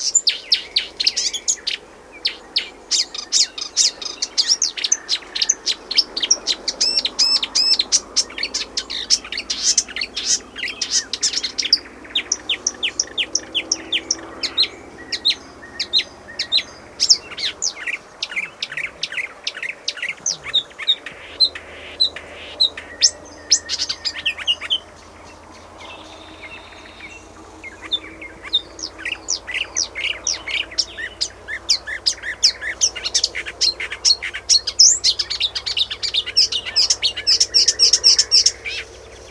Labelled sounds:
Marsh Warbler (Acrocephalus palustris)
- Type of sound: song